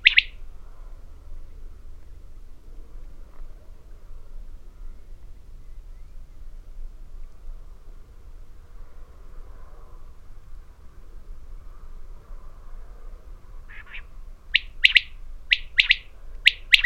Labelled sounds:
Common Quail (Coturnix coturnix)
- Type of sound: call